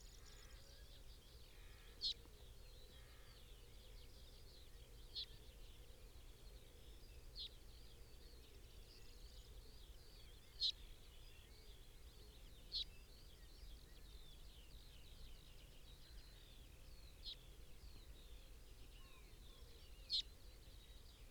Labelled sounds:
Corn Bunting (Emberiza calandra)
- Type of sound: call